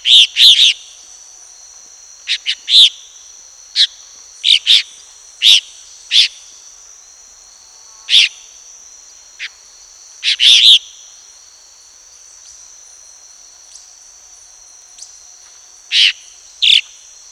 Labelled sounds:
Grey-breasted Martin (Progne chalybea)
- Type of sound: call